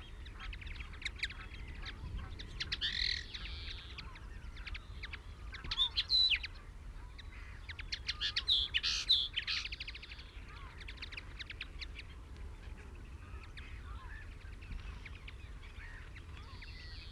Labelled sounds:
Common Linnet (Linaria cannabina)